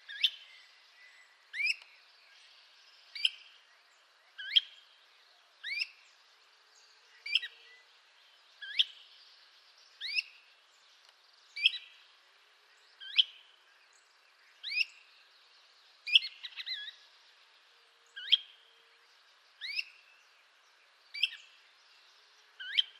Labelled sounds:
Nutting's Flycatcher (Myiarchus nuttingi)
- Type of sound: dawn song